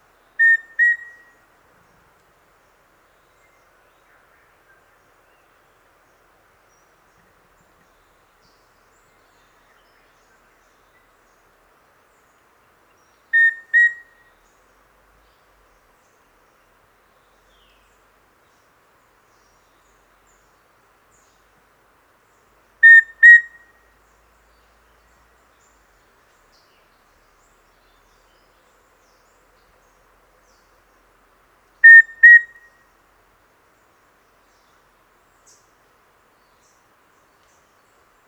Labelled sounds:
Rufous-breasted Antthrush (Formicarius rufipectus)
- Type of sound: song